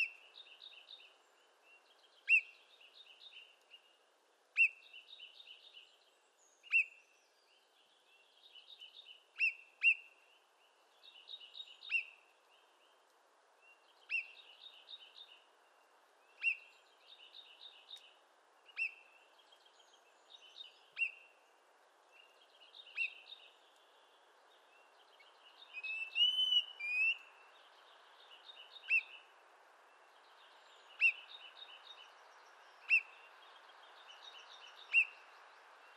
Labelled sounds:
Greater Pewee (Contopus pertinax)